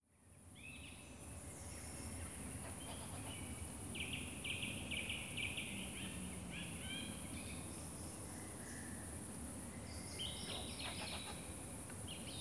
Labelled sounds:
Common Cuckoo (Cuculus canorus)
- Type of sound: call, song
- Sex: male
- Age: adult
- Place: Naturpark Stromberg-Heuchelberg, Baden-Württemberg, Germany
- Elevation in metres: 300
- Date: 2023-06-24 21:55
- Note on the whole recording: Extract of WAV-version of XC831666. Volume +10 dB